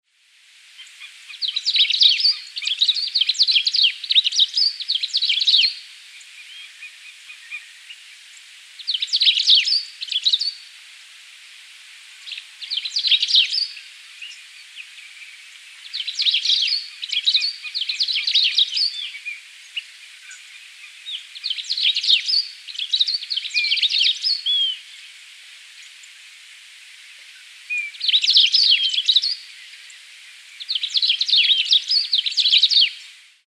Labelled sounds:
Black-throated Saltator (Saltatricula atricollis)
- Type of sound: song
- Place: Laguna Blanca, San Pedro, Paraguay
- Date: 2000-06-11